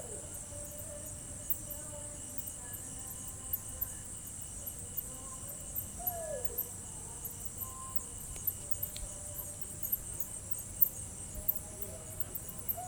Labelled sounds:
Northern White-faced Owl (Ptilopsis leucotis)